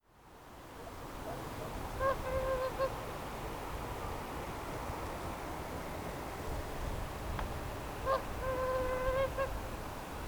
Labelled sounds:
Whooper Swan (Cygnus cygnus)
- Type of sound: call
- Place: Reykjavík, Capital Region, Iceland
- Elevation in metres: 0
- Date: 2020-01-16 19:15
- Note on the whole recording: At night, birds on the sea. ZOOM H1n